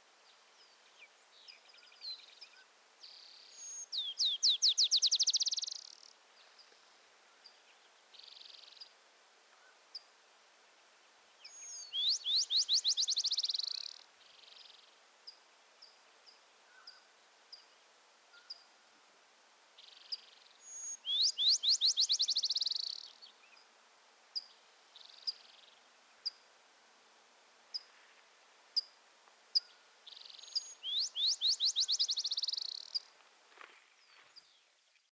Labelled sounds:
Black-chinned Sparrow (Spizella atrogularis)
- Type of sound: song